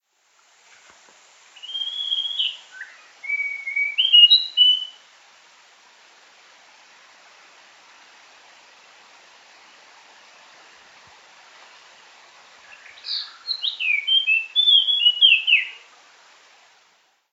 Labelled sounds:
Mountain Blackeye (Zosterops emiliae)
- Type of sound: song, subsong
- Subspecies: trinitae
- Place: Gunung Trus Madi, Sabah, Malaysia
- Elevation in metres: 2050
- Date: 2016-07-06 11:42
- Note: Mobile phone recording. First burst is alternative or sub song. Second is the norm. Caveat: There are some gaps in the sonogram, possibly from compression applied by voice recording software on phone